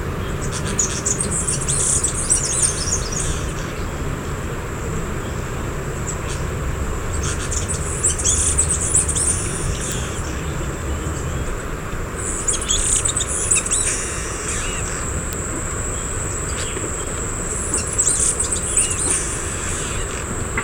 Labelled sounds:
Slaty Finch (Haplospiza rustica)
- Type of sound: song